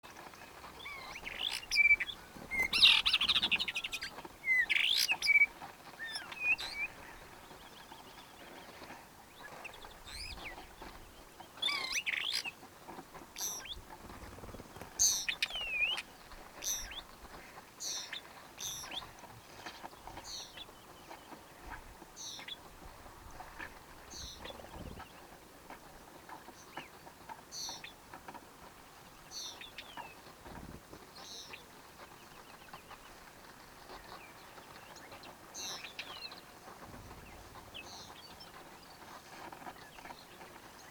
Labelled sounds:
Isabelline Wheatear (Oenanthe isabellina)
- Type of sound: call, song
- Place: Büzeyir, Lerik, Ardabil Province, Azerbaijan
- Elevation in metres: 1500
- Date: 2019-04-11 17:30